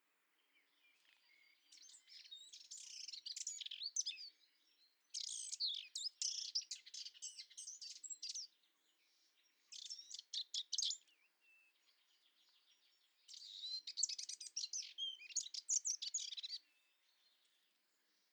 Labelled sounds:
Moltoni's Warbler (Curruca subalpina)